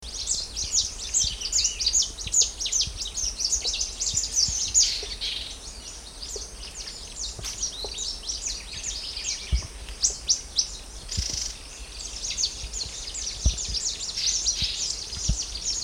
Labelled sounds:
Chinese Leaf Warbler (Phylloscopus yunnanensis)
- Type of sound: song
- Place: Ban Phanh, Phongsaly Province, Laos
- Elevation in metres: 1400
- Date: 2017-03-23 11:31
- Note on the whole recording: 3 birds singing close to each other in degraded forest with a lot of tall bamboo. species fairly common (calling birds - not singing) in this general area